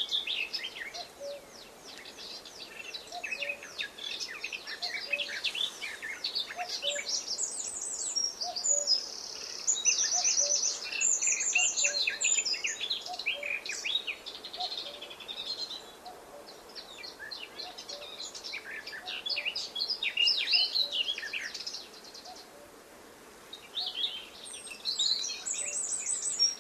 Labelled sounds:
Garden Warbler (Sylvia borin)
- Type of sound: song